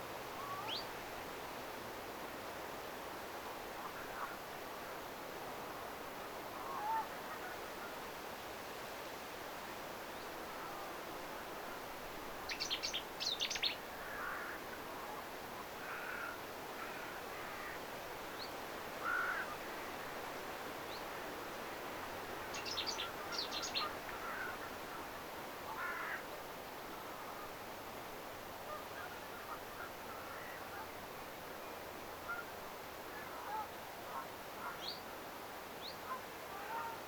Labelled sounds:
Cetti's Warbler (Cettia cetti)